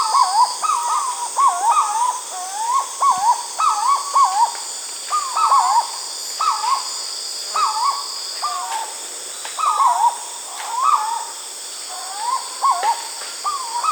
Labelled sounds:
Purple-throated Fruitcrow (Querula purpurata)
- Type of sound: song